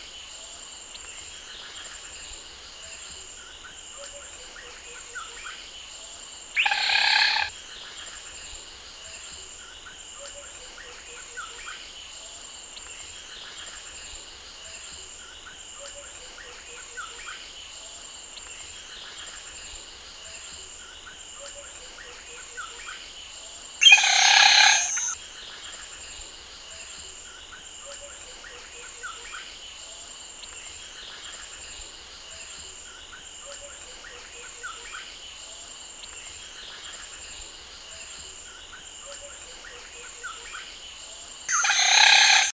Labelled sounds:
Grey-headed Broadbill (Smithornis sharpei)
- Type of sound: song